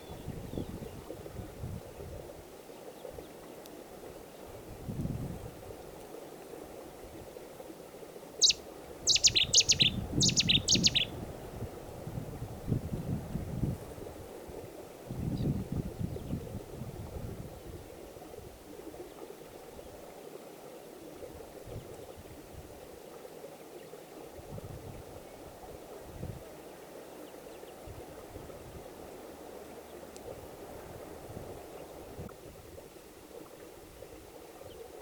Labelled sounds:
Cetti's Warbler (Cettia cetti)
- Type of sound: song